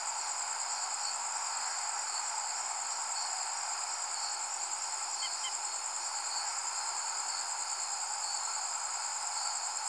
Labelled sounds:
Common Gallinule (Gallinula galeata)
- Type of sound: nocturnal flight call
- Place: Privanzas Los Mochis Ahome, Sinaloa, Mexico
- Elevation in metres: 10
- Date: 2019-08-12 00:30
- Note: 21 c microphone